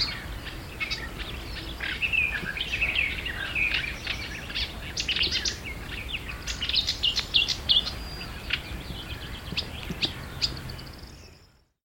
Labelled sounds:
Marsh Warbler (Acrocephalus palustris)
- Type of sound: song